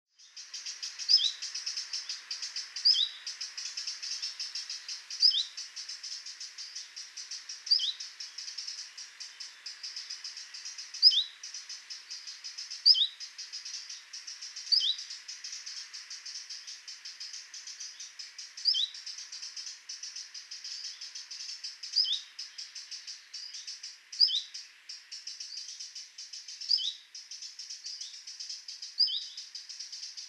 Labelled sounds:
Common Chiffchaff (Phylloscopus collybita)
- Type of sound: call
- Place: Bonheiden, Antwerpen, Vlaanderen, Belgium
- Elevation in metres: 10
- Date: 2017-07-16 10:00
- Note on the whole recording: 'sweeoo' call